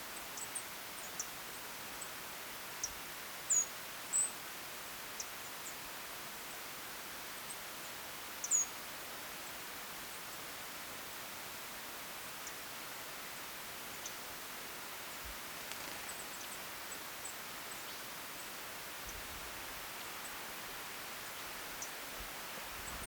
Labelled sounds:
Yellow-eyed Junco (Junco phaeonotus)
- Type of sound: call